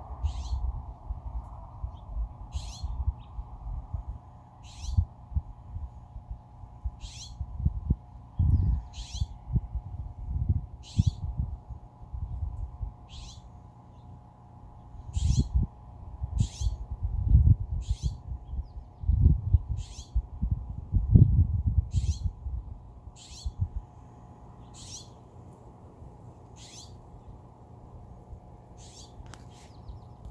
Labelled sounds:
Woodhouse's Scrub Jay (Aphelocoma woodhouseii)
- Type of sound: call